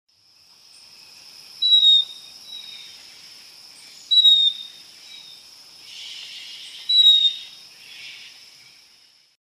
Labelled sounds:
Yellow-collared Chlorophonia (Chlorophonia flavirostris)
- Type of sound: call
- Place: Pichincha: Mindo area, Ecuador
- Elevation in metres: 1300